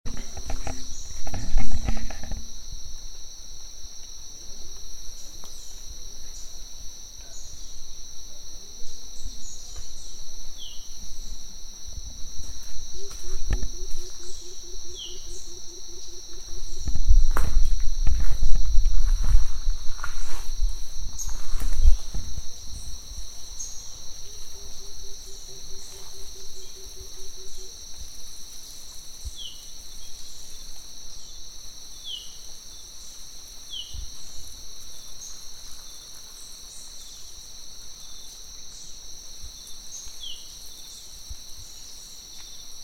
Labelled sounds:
White-mantled Barbet (Capito hypoleucus)
- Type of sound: song
- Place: Otanche, Boyacá, Otanche, La Ye, Serranía de las Quinchas, Colombia
- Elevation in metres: 850
- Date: 2015-11-02 09:30